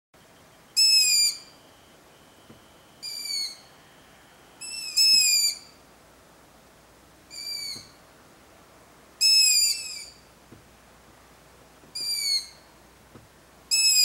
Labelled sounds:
Long-eared Owl (Asio otus)
- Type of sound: begging call
- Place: Nijeveen, Meppel, Drenthe, Netherlands
- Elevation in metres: 0
- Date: 2012-06-17 23:30
- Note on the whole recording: A couple of fledglings called (2-3). Recorded with Lumix compact camera